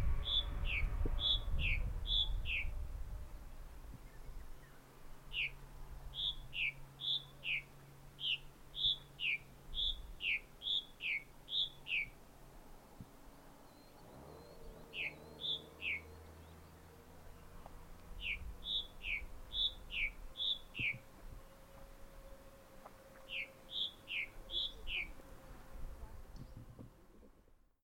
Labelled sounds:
Rüppell's Robin-Chat (Cossypha semirufa)